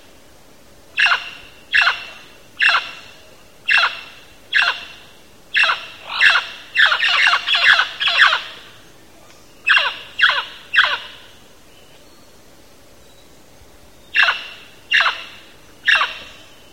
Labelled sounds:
Southern Mealy Amazon (Amazona farinosa)
- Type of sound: call